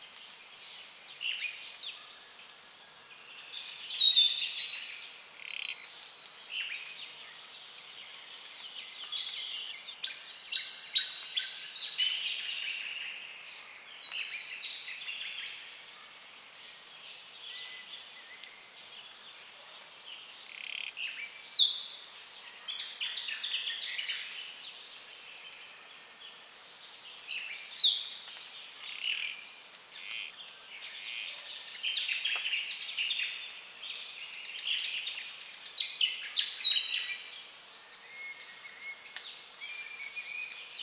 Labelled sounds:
Scarlet Myzomela (Myzomela sanguinolenta)
- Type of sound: song